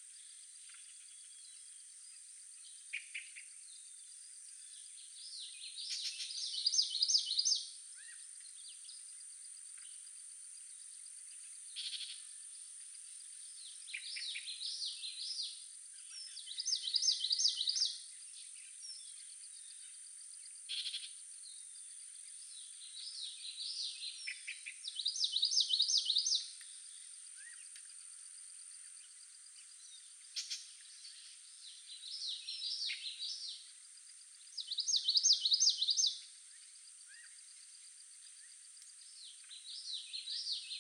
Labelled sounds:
Common Yellowthroat (Geothlypis trichas)
- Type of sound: song